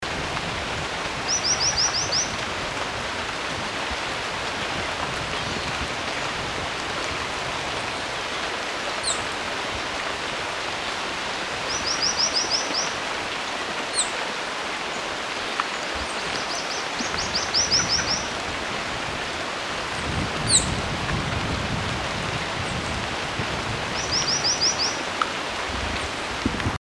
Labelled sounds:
Creamy-bellied Gnatcatcher (Polioptila lactea)
- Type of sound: song
- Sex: female, male
- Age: adult
- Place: Estrada Ribeirão do Tigre, Rio dos Cedros, Santa Catarina, Brazil
- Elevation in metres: 650
- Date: 2021-08-28 14:30